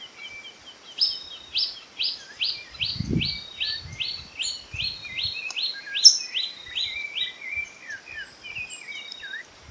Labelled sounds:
Olivaceous Woodcreeper (Sittasomus griseicapillus)
- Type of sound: song
- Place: Serra da Bocaina, São José do Barreiro, São Paulo, Brazil
- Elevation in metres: 1300
- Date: 2021-09-24 17:37